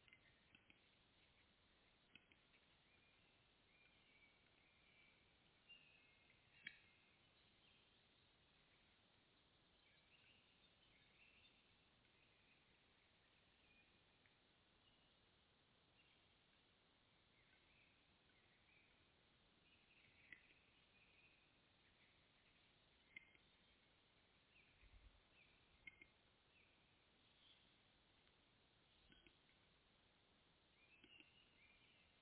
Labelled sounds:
Western Capercaillie (Tetrao urogallus)
- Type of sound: song